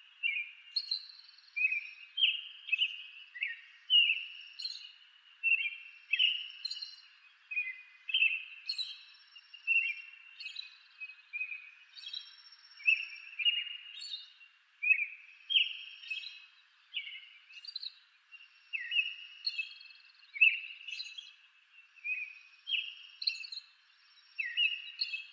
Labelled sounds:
American Robin (Turdus migratorius)
- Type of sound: song